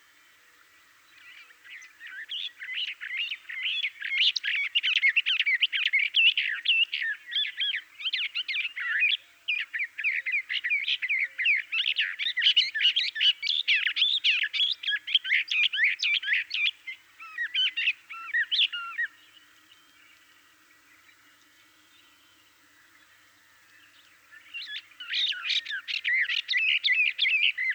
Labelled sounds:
Bendire's Thrasher (Toxostoma bendirei)
- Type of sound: song